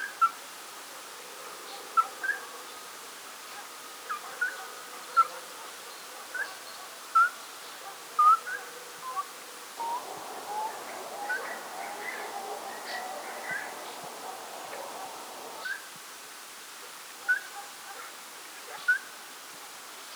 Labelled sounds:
Moustached Turca (Pteroptochos megapodius)